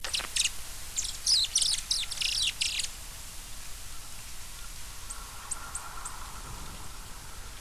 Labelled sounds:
Shrike-like Tanager (Neothraupis fasciata)
- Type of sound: ID certainty 100%. (Archiv. tape 371 side B track 21 seq. A)